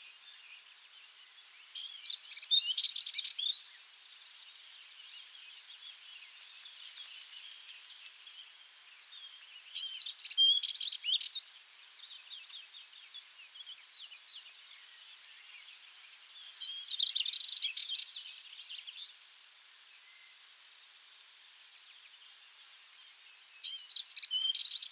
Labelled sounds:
Spectacled Warbler (Curruca conspicillata)
- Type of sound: song